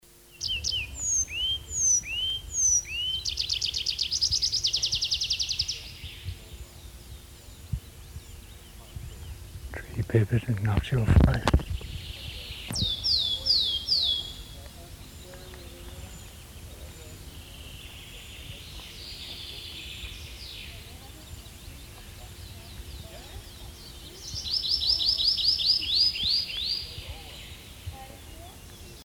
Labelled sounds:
Tree Pipit (Anthus trivialis)
- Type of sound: flight song, nuptial flight song
- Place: Vombs Fure, Sweden
- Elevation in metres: 38
- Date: 2011-06-07 10:15